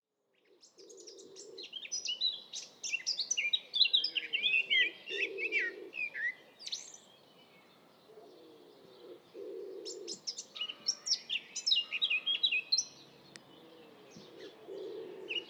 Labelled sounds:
Eurasian Blackcap (Sylvia atricapilla)
- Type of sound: song
- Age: adult
- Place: Arrondissement de Tarbes (near Séméac), Hautes-Pyrénées, Occitanie, France
- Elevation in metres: 320
- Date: 2024-04-28 08:05
- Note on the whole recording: Andre Nogues stade - Included in the soundscape - With the bells of the church